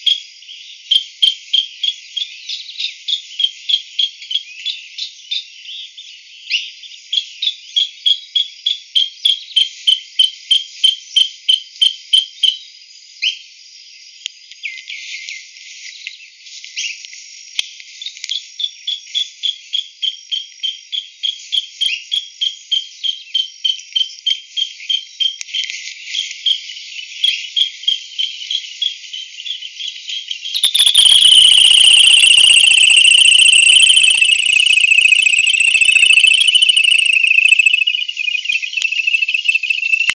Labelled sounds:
Russet-crowned Crake (Rufirallus viridis)